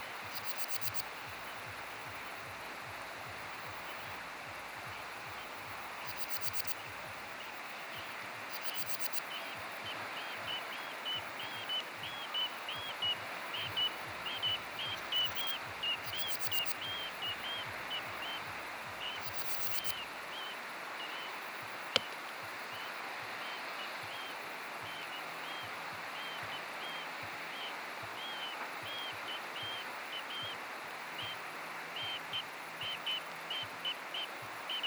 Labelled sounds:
Dunlin (Calidris alpina)